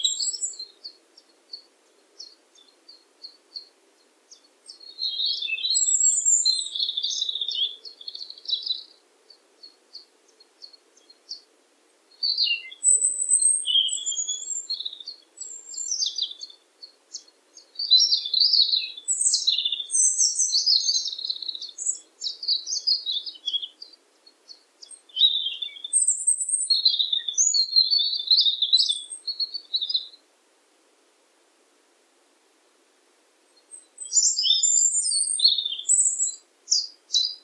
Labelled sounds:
European Robin (Erithacus rubecula)
- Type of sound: song